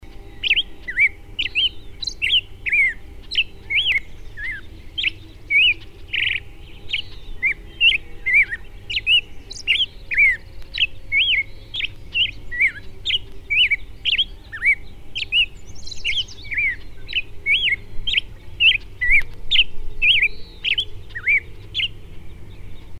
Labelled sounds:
Black-headed Grosbeak (Pheucticus melanocephalus)
- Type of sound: song
- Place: Carman Valley, Sierra County, California, United States
- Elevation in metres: 1500
- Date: 2000-06-14 07:13